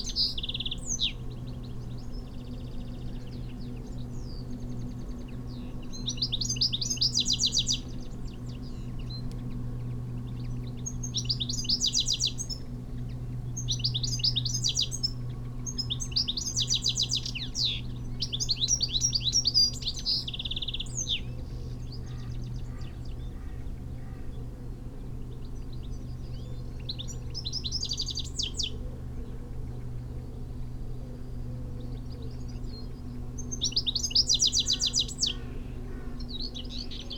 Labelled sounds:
European Goldfinch (Carduelis carduelis)